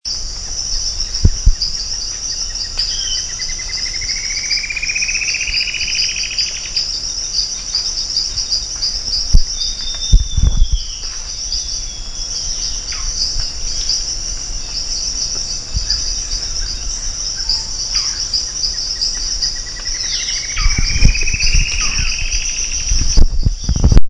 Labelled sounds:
Striped Woodcreeper (Xiphorhynchus obsoletus)
- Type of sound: song
- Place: Belo Monte, left bank of Rio Xingu, Pará, Brazil
- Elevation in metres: 100
- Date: 2008-01-25 07:00